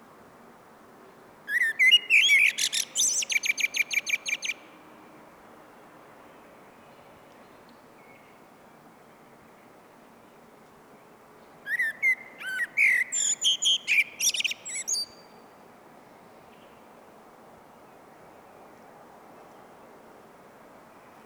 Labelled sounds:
Common Blackbird (Turdus merula)
- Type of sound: song
- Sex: male
- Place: Turku, Varsinais-Suomi, Finland
- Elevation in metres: 20
- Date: 2023-05-15 22:34